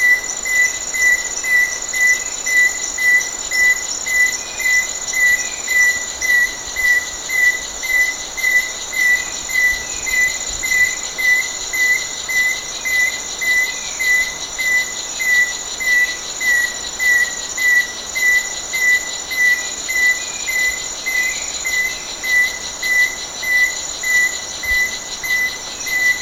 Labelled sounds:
Black-crowned Antpitta (Pittasoma michleri)
- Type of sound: song